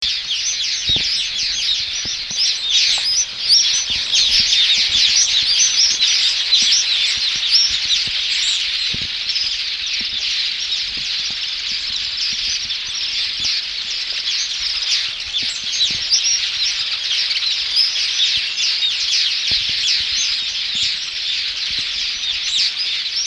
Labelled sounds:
South African Cliff Swallow (Petrochelidon spilodera)
- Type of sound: call
- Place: Kalkbult stream, Jagersfontein rd, Bloemfontein s, Free State, South Africa
- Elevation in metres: 1300
- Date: 2022-02-20 07:00